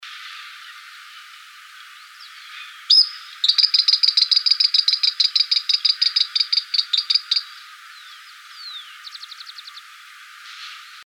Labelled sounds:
Bogota Rail (Rallus semiplumbeus)
- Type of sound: song
- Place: Humedal Jaboque, Bogotá, Colombia
- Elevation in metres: 2500
- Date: 2022-02-27 08:00